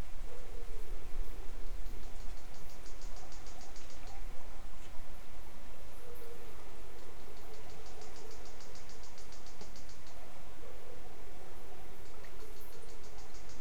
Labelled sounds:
Wren-like Rushbird (Phleocryptes melanops)